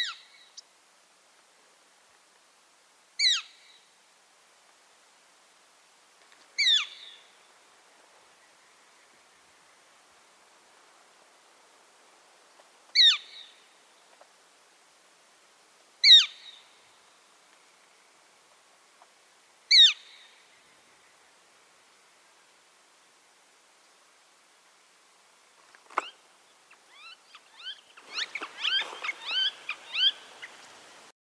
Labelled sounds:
Gilded Flicker (Colaptes chrysoides)
- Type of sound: call